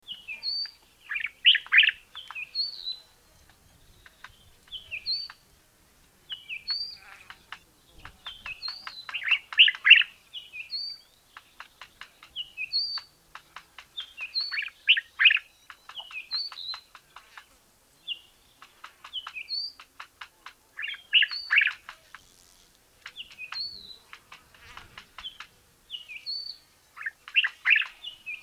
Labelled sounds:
Dodson's Bulbul (Pycnonotus dodsoni)
- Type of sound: song
- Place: Yabello - Mega Road, 26 km south of Yabello, Ethiopia
- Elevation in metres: 1500
- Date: 2015-01-06 07:00